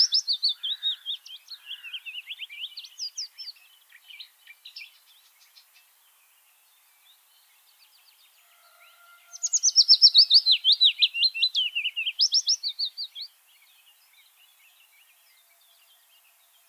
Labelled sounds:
Willow Warbler (Phylloscopus trochilus)
- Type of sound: song